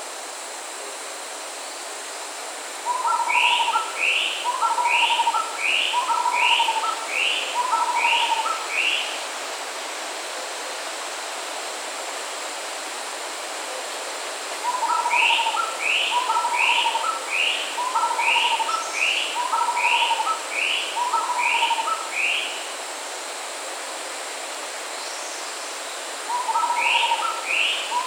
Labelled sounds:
Javan Scimitar Babbler (Pomatorhinus montanus)
- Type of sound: song